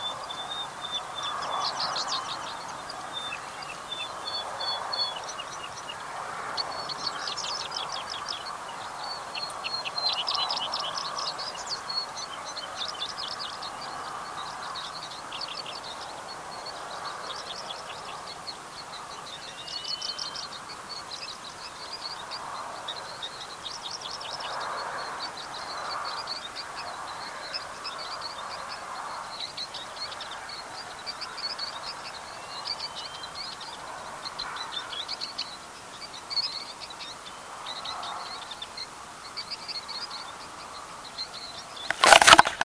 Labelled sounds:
Melodious Lark (Mirafra cheniana)
- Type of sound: song